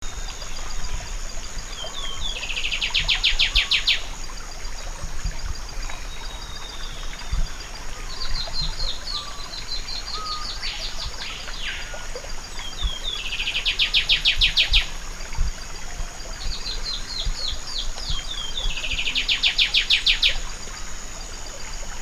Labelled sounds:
Buff-rumped Warbler (Myiothlypis fulvicauda)
- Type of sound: song
- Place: Ramal Icuriã, Assis Brasil, Acre, Brazil
- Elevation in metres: 320
- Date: 2013-06-27 07:00